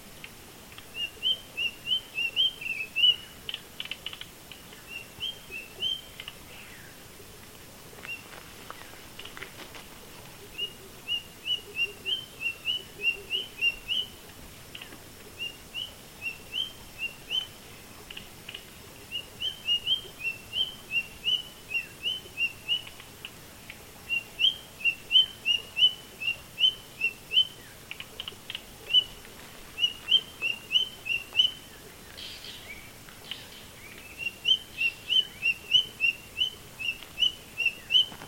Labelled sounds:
White-starred Robin (Pogonocichla stellata)